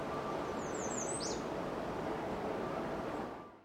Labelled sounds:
American Redstart (Setophaga ruticilla)
- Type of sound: song
- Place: Northern Woods in Central Park, New York City, New York, United States
- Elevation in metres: 10
- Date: 2018-05-11 11:00